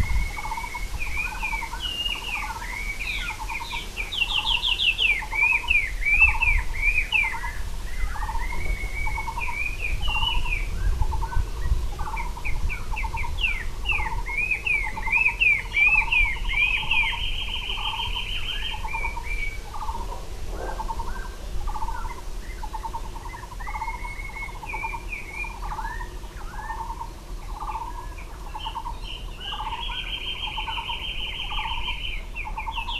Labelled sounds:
Taiwan Hwamei (Garrulax taewanus)
- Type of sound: song